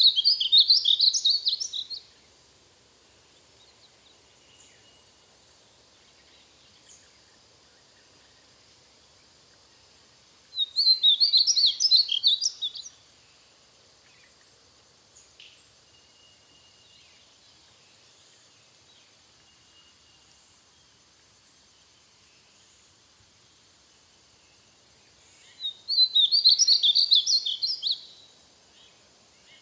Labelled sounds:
Painted Bunting (Passerina ciris)
- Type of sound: song